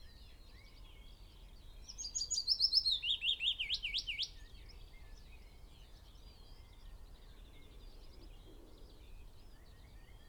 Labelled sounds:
Willow Warbler (Phylloscopus trochilus)
- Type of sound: song